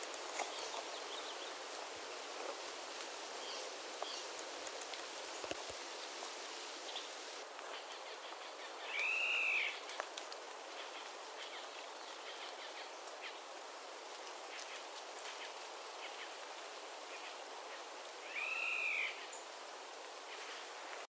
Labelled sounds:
Chestnut-sided Shrike-Vireo (Vireolanius melitophrys)
- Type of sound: call